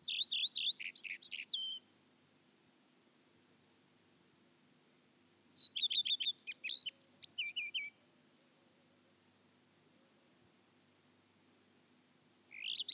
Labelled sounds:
Common Redstart (Phoenicurus phoenicurus)
- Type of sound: song